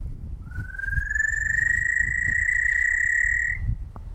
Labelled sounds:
Scaly-throated Honeyguide (Indicator variegatus)
- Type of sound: song
- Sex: male
- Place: Manyoni, Singida, Tanzania
- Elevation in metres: 1400
- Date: 2014-07-26 11:35